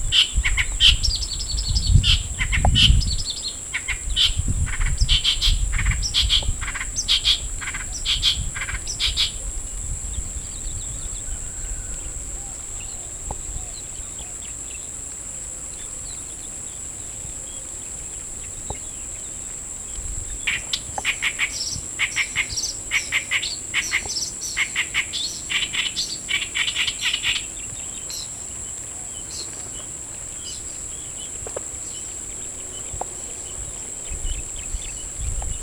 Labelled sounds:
Oriental Reed Warbler (Acrocephalus orientalis)
- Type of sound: song
- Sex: male
- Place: Tempasuk paddyfields, Kota Belud, Sabah, Borneo, Malaysia
- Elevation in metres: 10
- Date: 2018-12-06 16:00